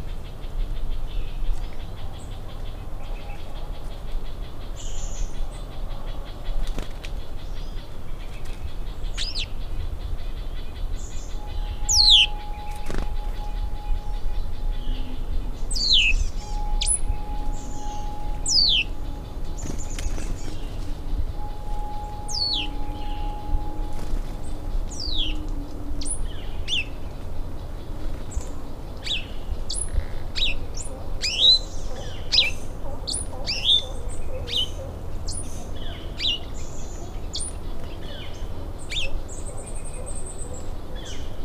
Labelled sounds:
Hutton's Vireo (Vireo huttoni)
- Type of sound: song
- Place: Rocky Point Bird Observatory, Metchosin, Vancouver Island, BC, Canada
- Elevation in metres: 0
- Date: 2014-08-01 07:00
- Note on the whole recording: bird came within 2 metres of mic, unsolicited